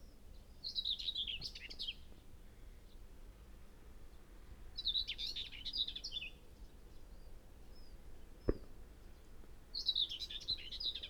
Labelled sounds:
Common Whitethroat (Curruca communis)
- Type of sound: song